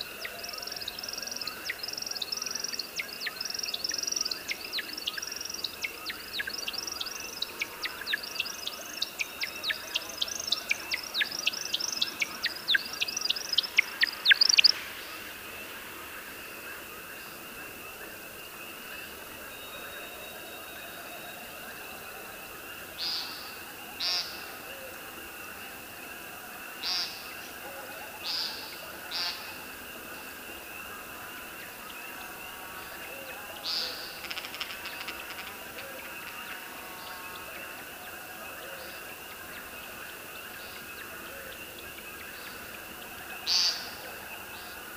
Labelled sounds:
American Woodcock (Scolopax minor)